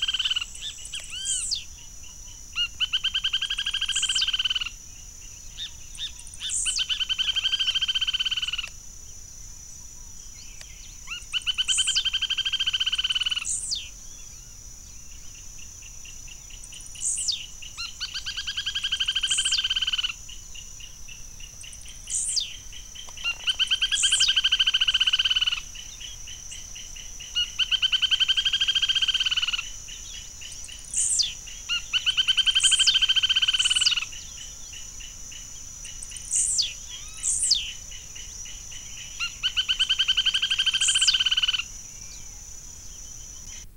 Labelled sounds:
Cinereous-breasted Spinetail (Synallaxis hypospodia)
- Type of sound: song